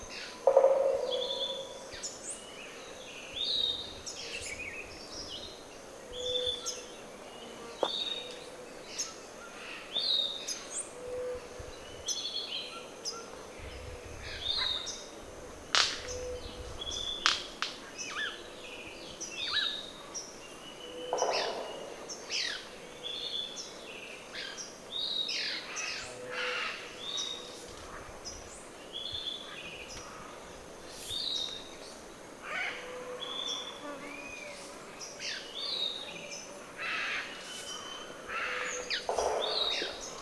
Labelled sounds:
Crimson-crested Woodpecker (Campephilus melanoleucos)
- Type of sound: drumming
- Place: Bosque de Don Gregorio, Vereda Caribabare, Tame, Arauca, Colombia
- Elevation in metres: 280
- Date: 2015-03-28 06:20
- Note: ID accurancy: 100%. Habitat: Second growth forest and Morichal. Distance to mic: 70 m. Tascam DR-100MKII, Sennheiser ME66. Reference: 150328_2194B